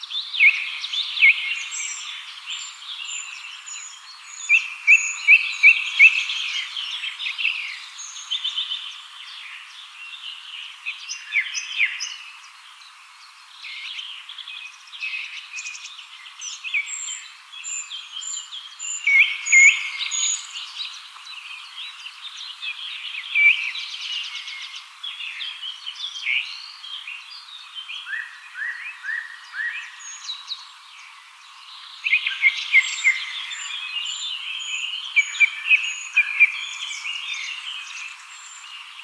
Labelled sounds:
Song Thrush (Turdus philomelos)
- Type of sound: song